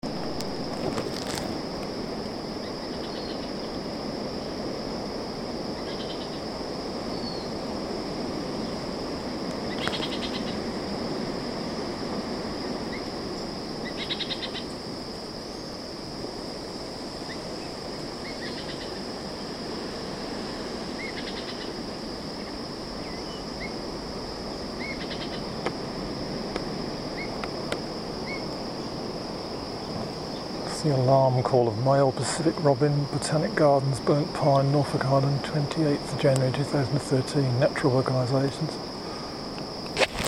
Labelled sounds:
Norfolk Robin (Petroica multicolor)
- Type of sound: alarm call
- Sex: male
- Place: Burnt Pine, Australia
- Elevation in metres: 160
- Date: 2013-01-28 08:30